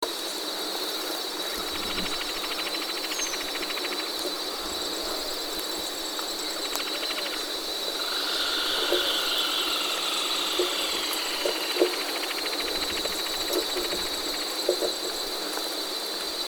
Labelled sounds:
Red-and-white Crake (Laterallus leucopyrrhus)
- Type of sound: alarm call
- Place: Buri, São Paulo State, Brazil
- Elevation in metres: 600
- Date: 2015-06-26 07:00
- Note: FCF01442 - Fonoteca Casa da Floresta